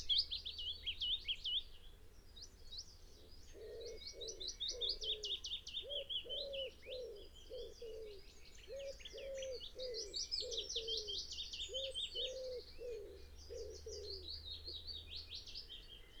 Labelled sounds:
Willow Warbler (Phylloscopus trochilus)
- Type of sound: song
- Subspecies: trochilus
- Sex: male
- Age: adult
- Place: Ryedale District, (near West Lutton), North Yorkshire, England, United Kingdom
- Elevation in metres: 100
- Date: 2022-04-15 06:25